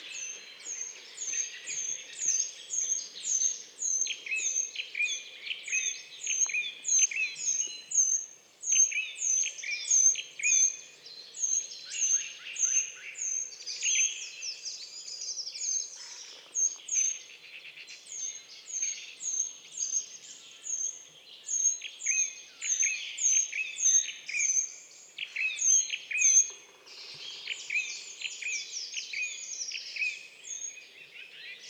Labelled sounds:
Eurasian Treecreeper (Certhia familiaris)
- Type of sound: call
- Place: Nanchez, Jura, Bourgogne-Franche-Comté, France
- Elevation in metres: 1000
- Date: 2021-03-25 07:30